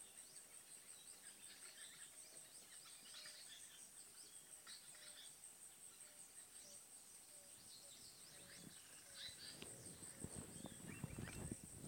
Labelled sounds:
African Paradise Flycatcher (Terpsiphone viridis)